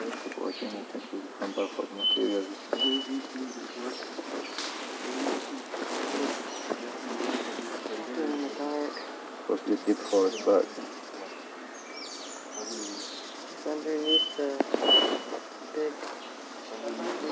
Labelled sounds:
Chinspot Batis (Batis molitor)
- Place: Karatu, Karatu, Manyara Region, Tanzania
- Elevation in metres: 1600
- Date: 2023-04-28 14:00